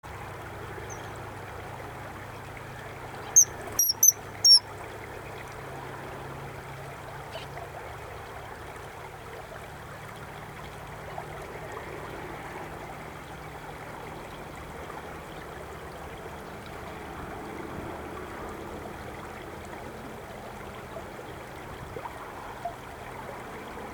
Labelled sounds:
Common Kingfisher (Alcedo atthis)
- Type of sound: call
- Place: Kitab, Kitab District, Kashkadarya Province, Uzbekistan
- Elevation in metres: 650
- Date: 2014-05-11 07:00